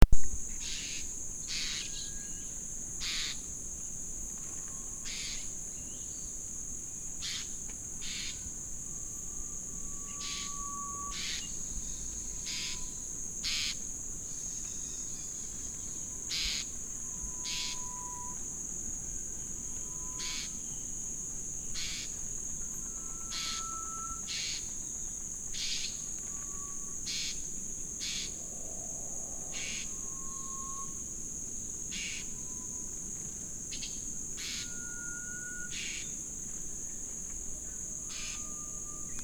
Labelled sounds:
Palau Flycatcher (Myiagra erythrops)
- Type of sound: call
- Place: Crocodile Road, Peleliu, Palau
- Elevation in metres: 10
- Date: 2012-11-24 06:30